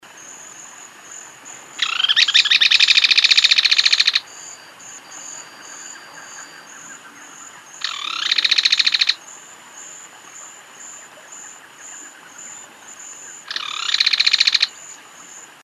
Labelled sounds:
Yellow-chinned Spinetail (Certhiaxis cinnamomeus)
- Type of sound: call, song
- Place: Ilha do Bode, Rio Araguaia, Couto de Magalhães, Tocantins, Brazil
- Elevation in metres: 150
- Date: 2004-02-01 18:30
- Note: DCB 468-9